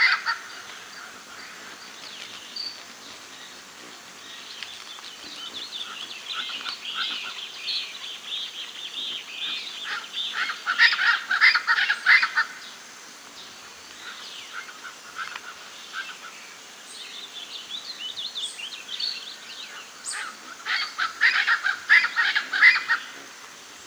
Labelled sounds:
East Brazilian Chachalaca (Ortalis araucuan)
- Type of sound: duet